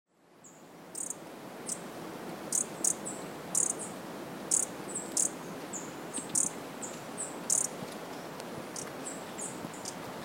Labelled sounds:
Speckled Hummingbird (Adelomyia melanogenys)
- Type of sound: call
- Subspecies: melanogenys
- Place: Parque Nacional Podocarpus, San Francisco, Zamora Chinchipe, Ecuador
- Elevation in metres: 2200
- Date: 2014-06-18 15:00